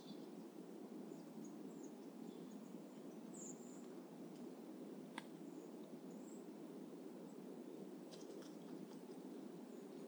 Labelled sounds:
Marsh Tit (Poecile palustris)